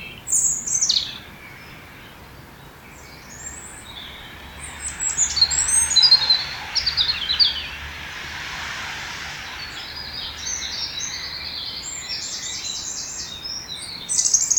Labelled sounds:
European Robin (Erithacus rubecula)
- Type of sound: song